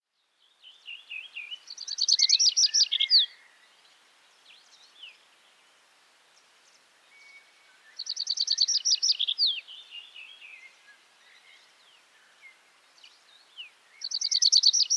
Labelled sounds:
Tree Pipit (Anthus trivialis)
- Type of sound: song
- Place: Palupõhja, Puhja Parish, Tartu maakond, Estonia
- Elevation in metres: 40
- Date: 2021-06-16 07:00